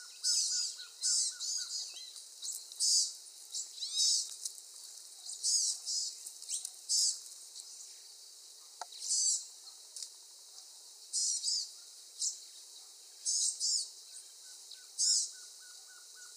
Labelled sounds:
Red-legged Honeycreeper (Cyanerpes cyaneus)
- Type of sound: call